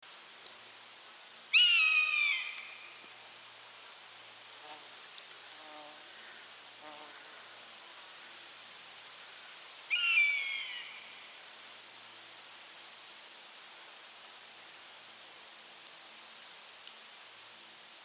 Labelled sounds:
Common Buzzard (Buteo buteo)
- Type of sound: flight call
- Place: Landsberg (near Hofstetten), Oberbayern, Bayern, Germany
- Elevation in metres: 700
- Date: 2015-07-20 11:29